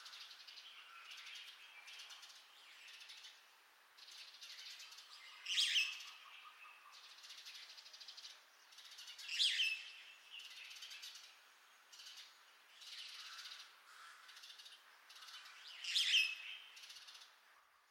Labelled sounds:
Long-tailed Glossy Starling (Lamprotornis caudatus)
- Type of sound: call